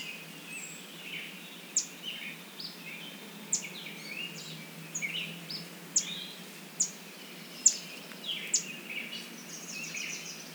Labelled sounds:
American Redstart (Setophaga ruticilla)
- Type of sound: call